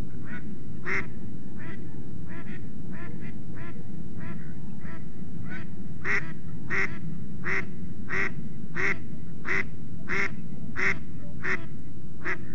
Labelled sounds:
Mallard (Anas platyrhynchos)
- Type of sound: call